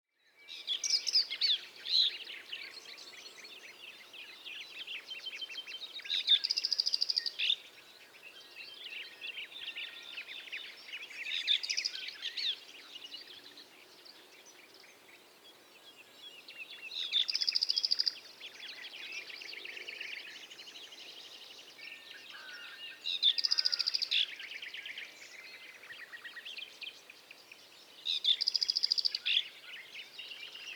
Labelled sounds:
Common Whitethroat (Curruca communis)
- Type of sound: aberrant, song
- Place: Darkesh, Maneh Va Samalqan, North Khorasan Province, Iran
- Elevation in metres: 1200
- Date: 2022-04-29 08:25
- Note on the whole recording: Same bird as XC743503, XC743507 and XC743508. High-pass filtered. sd702 + me66